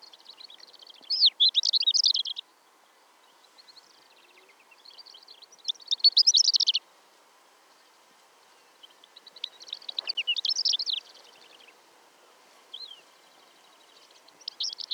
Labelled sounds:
Greater Short-toed Lark (Calandrella brachydactyla)
- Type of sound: song
- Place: Rivesaltes, Pyrénées-Orientales, Occitanie, France
- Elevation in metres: 50
- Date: 2018-05-19 17:00